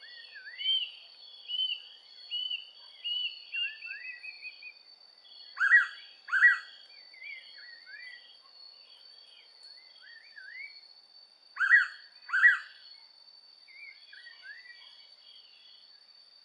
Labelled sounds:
Blue-winged Pitta (Pitta moluccensis)
- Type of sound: song